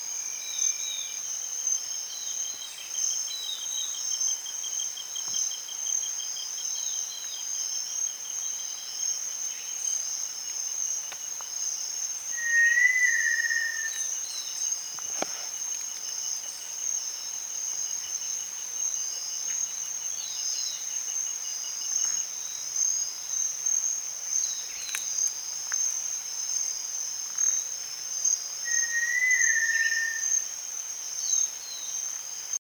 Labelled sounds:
Little Tinamou (Crypturellus soui)
- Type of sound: song